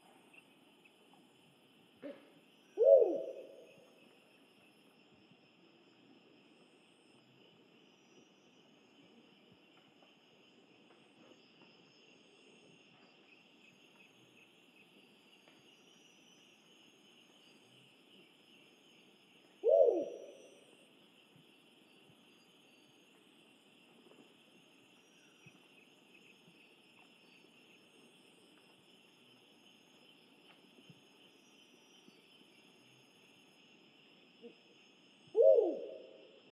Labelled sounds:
Black-banded Owl (Strix huhula)